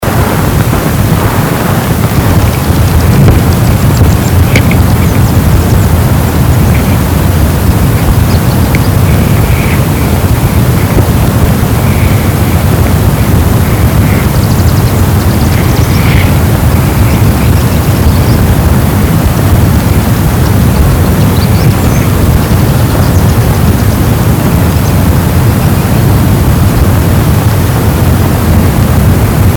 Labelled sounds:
Green-headed Hillstar (Oreotrochilus stolzmanni)
- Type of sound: call
- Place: Ancash: near Mishquicuyucu, Yanac-Sihuas pass, Peru
- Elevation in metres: 4000
- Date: 1987-02-20
- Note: 3 males in chase. A male and a female collected here both had grass green crown and back